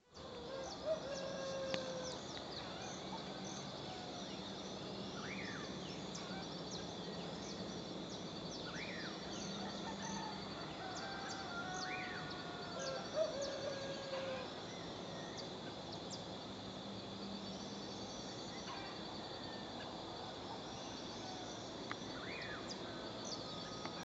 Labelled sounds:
Pauraque (Nyctidromus albicollis)
- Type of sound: call
- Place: Silvania, Cundinamarca, Colombia
- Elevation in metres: 1500
- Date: 2015-12-20 05:30